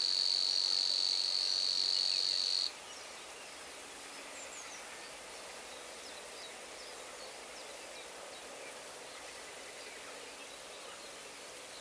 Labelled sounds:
Savi's Warbler (Locustella luscinioides)